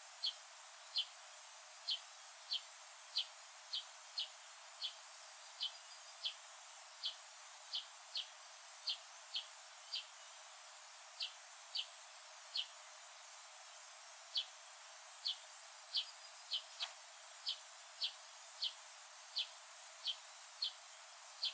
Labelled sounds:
Eurasian Tree Sparrow (Passer montanus)